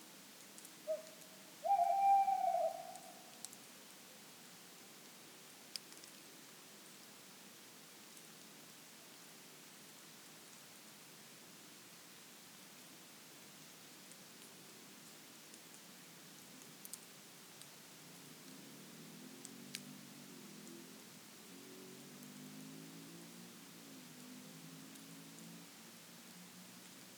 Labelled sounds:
Tawny Owl (Strix aluco)
- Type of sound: song